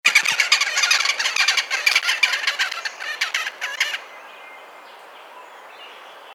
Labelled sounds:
Black-headed Woodpecker (Picus erythropygius)
- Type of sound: call
- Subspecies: erythropygius
- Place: Doi Inthanon National Park, KM 13, Thailand
- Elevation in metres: 550
- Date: 2012-03-27
- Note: started recording during call, did not get the first part